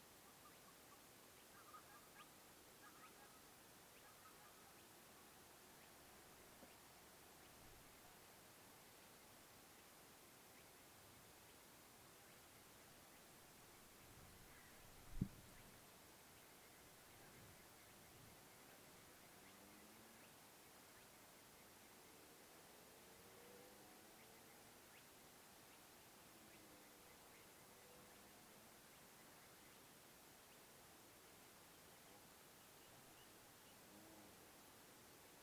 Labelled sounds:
Spotted Crake (Porzana porzana)
- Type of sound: song